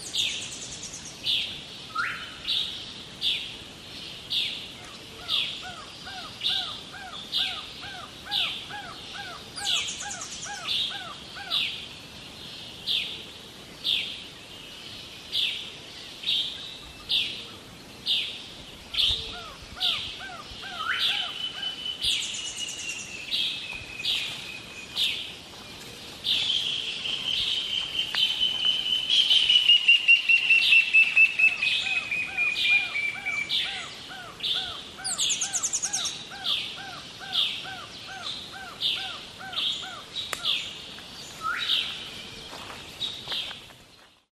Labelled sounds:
Ecuadorian Trogon (Trogon mesurus)
- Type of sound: song